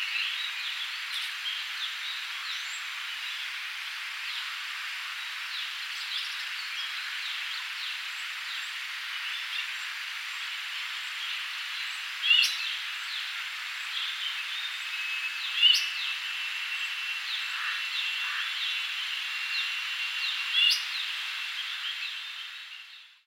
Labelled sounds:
Olive Bulbul (Iole viridescens)
- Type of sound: song